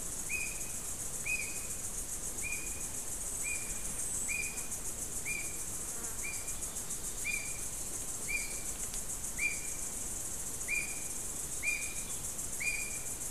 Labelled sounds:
Ornate Hawk-Eagle (Spizaetus ornatus)
- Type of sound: call